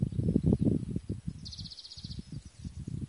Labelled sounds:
Eastern Bonelli's Warbler (Phylloscopus orientalis)
- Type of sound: song
- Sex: male
- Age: adult
- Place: Yunuslar, Gediz, Kütahya, Turkey
- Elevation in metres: 1200
- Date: 2016-06-30 08:00